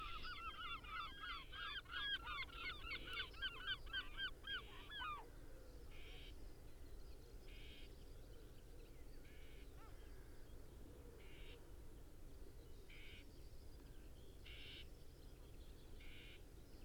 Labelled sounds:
European Herring Gull (Larus argentatus)
- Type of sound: call, flight call
- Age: adult
- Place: Great Britain (near Helperthorpe), North Yorkshire, England, United Kingdom
- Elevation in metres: 80
- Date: 2019-07-15 06:05
- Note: Herring gull call ... not filtered ... parabolic ... background noise